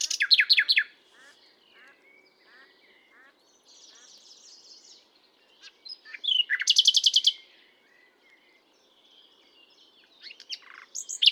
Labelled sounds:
Common Nightingale (Luscinia megarhynchos)
- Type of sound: song